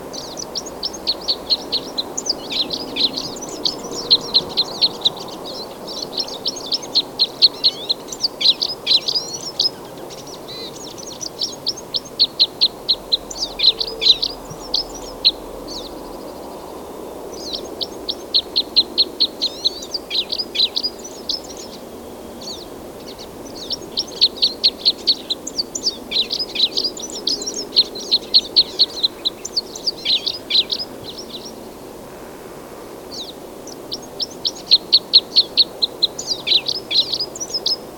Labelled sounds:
Red Crossbill (Loxia curvirostra)
- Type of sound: flight call
- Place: Wright Station Road, near Lac La Hache, Cariboo, British Columbia, Canada
- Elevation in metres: 850
- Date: 2019-04-01 11:09
- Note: Recorded in an area with extensive Douglas-fir with scattered aspens. Equipment: Sony PCM-M10 recorder, Sennheiser ME62 microphone, and a Telinga 22 inch parabola hand-held